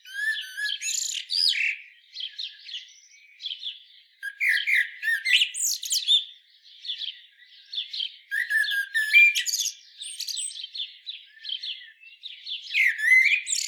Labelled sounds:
Common Blackbird (Turdus merula)
- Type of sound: song